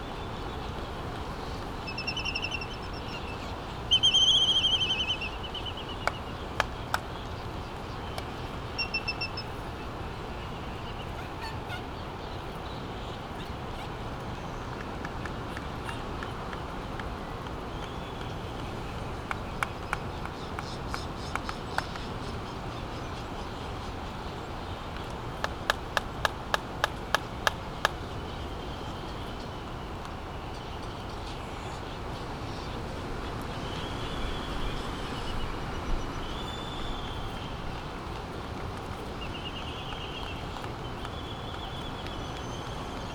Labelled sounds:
Laysan Albatross (Phoebastria immutabilis)
- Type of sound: display